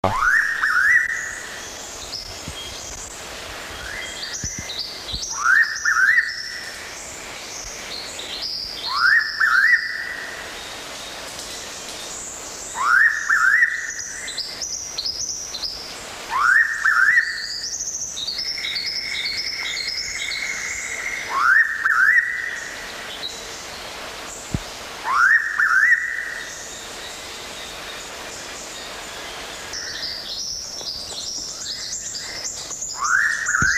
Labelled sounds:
Noisy Pitta (Pitta versicolor)
- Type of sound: song
- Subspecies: versicolor
- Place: Lamington National Park (near O'reilly), Queensland, Australia
- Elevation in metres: 900
- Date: 1989-10-10 10:00